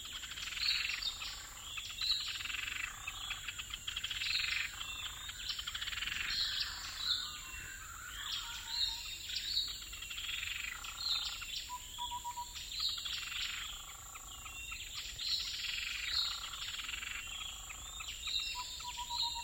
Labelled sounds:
Grey-hooded Babbler (Cyanoderma bicolor)
- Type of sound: song